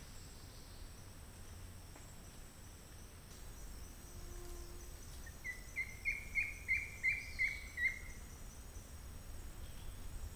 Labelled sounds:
Cocoa Woodcreeper (Xiphorhynchus susurrans)
- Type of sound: song